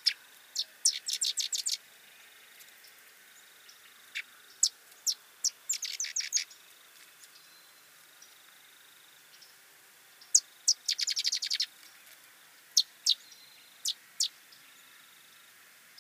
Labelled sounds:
Sedge Wren (Cistothorus stellaris)